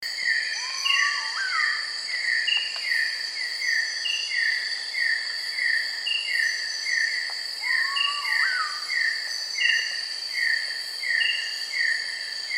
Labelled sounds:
Gould's Frogmouth (Batrachostomus stellatus)
- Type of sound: call
- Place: Way Kambas NP, Lampung, Sumatra, Indonesia
- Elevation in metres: 30
- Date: 2016-07-13 05:04